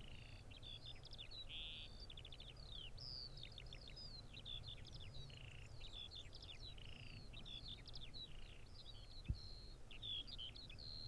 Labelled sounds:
Eurasian Skylark (Alauda arvensis)
- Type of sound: song